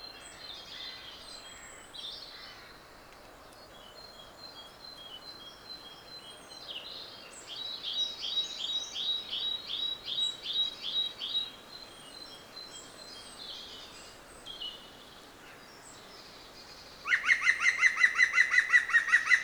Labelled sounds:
European Green Woodpecker (Picus viridis)
- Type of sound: song